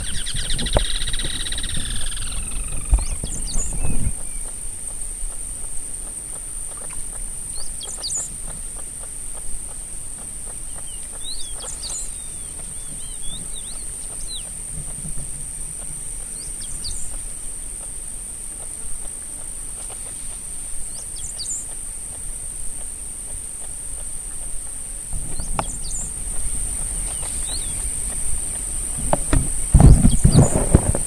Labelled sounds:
Ibera Seedeater (Sporophila digiacomoi)
- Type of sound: song